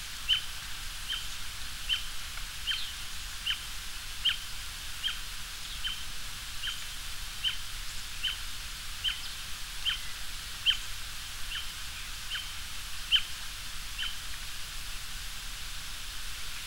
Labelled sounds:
Brasilia Tapaculo (Scytalopus novacapitalis)
- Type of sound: song